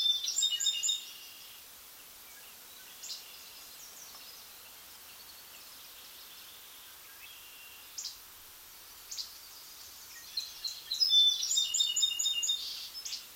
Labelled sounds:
Song Sparrow (Melospiza melodia)
- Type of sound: song